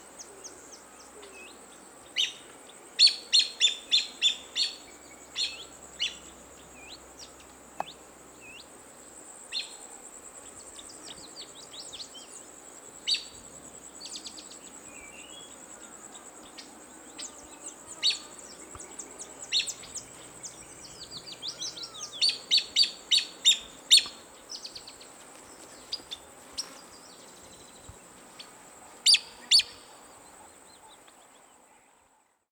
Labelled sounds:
Crowned Hornbill (Lophoceros alboterminatus)
- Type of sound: call